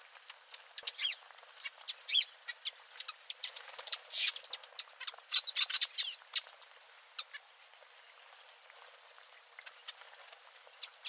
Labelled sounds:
Black-headed Weaver (Ploceus melanocephalus)